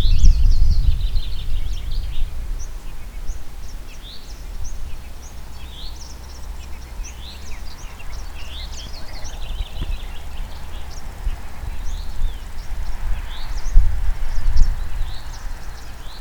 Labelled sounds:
Blyth's Reed Warbler (Acrocephalus dumetorum)
- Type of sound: song